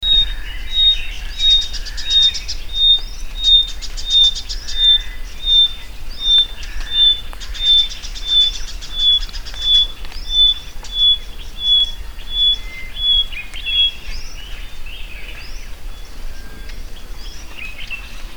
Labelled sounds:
Angolan Batis (Batis minulla)
- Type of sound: song
- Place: Kumbira - Conda area (ANGOLA BIRDING ROUTE), Angola
- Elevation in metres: 900
- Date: 2021-08-28 07:40